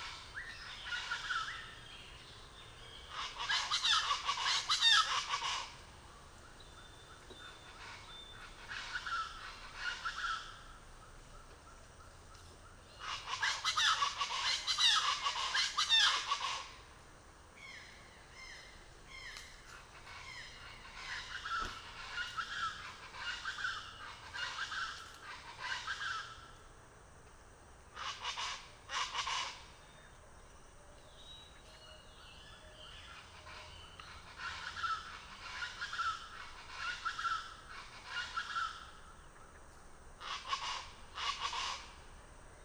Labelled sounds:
Plain Chachalaca (Ortalis vetula)
- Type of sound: song